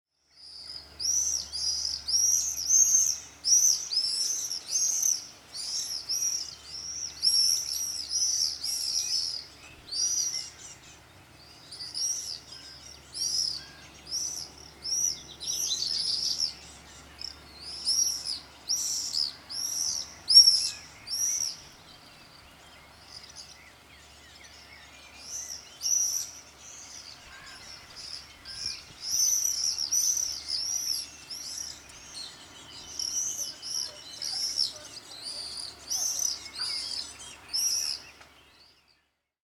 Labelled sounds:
Common Swift (Apus apus)
- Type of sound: flight call
- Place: Cordes-sur-Ciel, Tarn, Occitanie, France
- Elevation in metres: 280
- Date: 2022-05-22 16:00
- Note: High-pass filtered. fr-2 + clippy em272